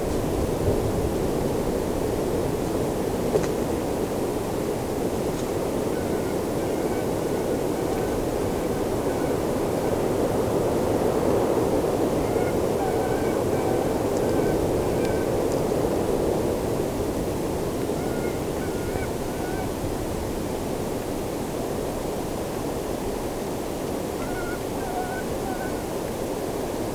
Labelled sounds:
Gyrfalcon (Falco rusticolus)
- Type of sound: song